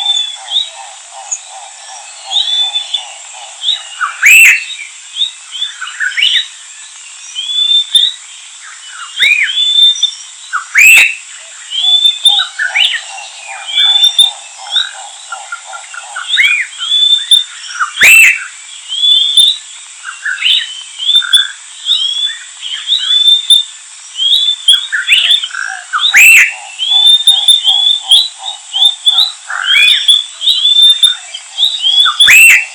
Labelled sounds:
Yellow-throated Greenbul (Arizelocichla chlorigula)
- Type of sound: song